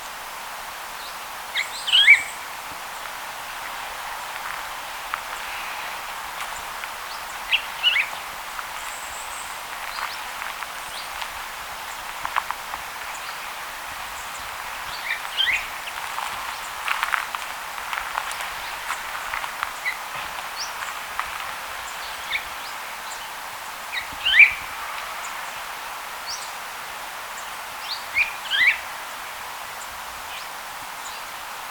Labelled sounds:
Tenerife Blue Chaffinch (Fringilla teydea)
- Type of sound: call
- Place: La Caldera, Aguamansa (La Orotava), Tenerife, Canary Islands, Spain
- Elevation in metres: 1200
- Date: 2001-06-27